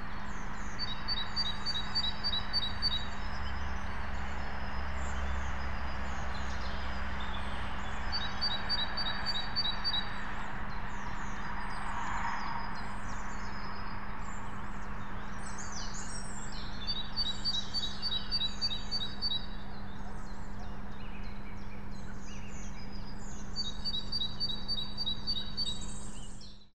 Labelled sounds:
Great Tit (Parus major)
- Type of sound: song